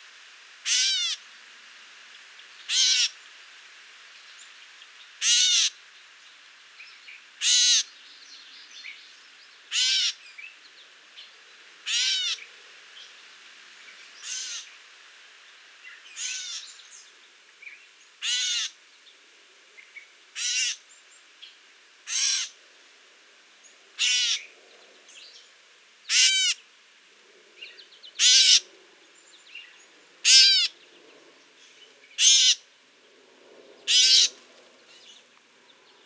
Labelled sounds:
Grey Catbird (Dumetella carolinensis)
- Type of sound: call